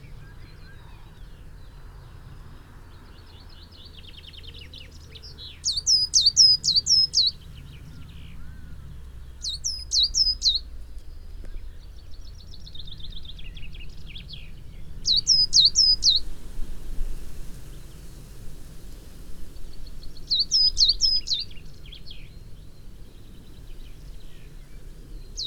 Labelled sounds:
Coal Tit (Periparus ater)
- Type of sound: song